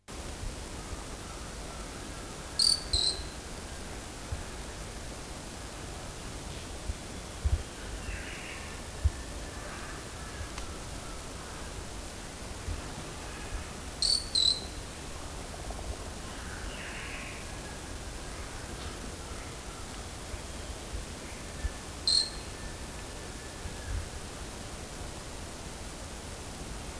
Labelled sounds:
Short-tailed Pygmy Tyrant (Myiornis ecaudatus)
- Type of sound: call
- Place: Noel Kempff Mercado National Park, El Ecanto, Bolivia
- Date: 2002-10-31 06:10
- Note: Perch height 12 m. Distance to mike: 12 m. series of three call notes. Habitat: Evergreen lowland forest, Terra firme forest. Ref: NKM02B489